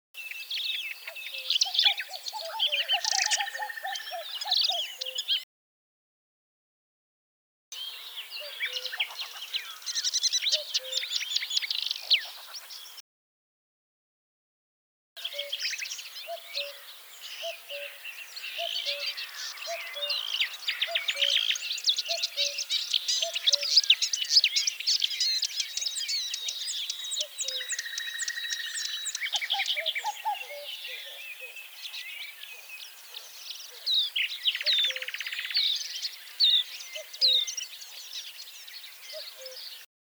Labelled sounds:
Common Cuckoo (Cuculus canorus)
- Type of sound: call, song
- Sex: female, male
- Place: Feuchtgebiet, Wasenweiler (near Ihringen), Freiburg, Baden-Württemberg, Germany
- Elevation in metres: 190
- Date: 2020-05-21 07:06
- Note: very excited pair, song and calls, even the female warbling. Cuts of a longer Soundscape